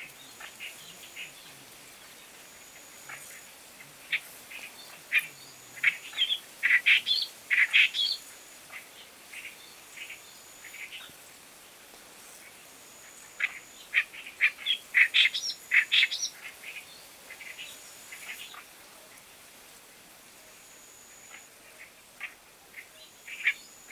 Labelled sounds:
Clamorous Reed Warbler (Acrocephalus stentoreus)
- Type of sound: song